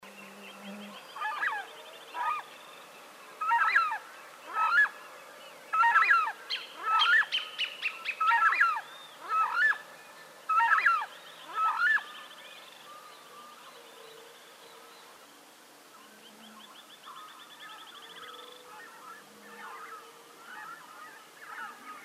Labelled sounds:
Southern Screamer (Chauna torquata)
- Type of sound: duet
- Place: Rio Três Irmãos, Barão de Melgaço, Mato Grosso, Brazil
- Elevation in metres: 110
- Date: 2007-07-13 5:54